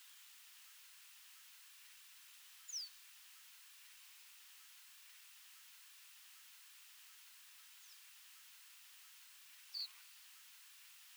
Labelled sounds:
Common Reed Bunting (Emberiza schoeniclus)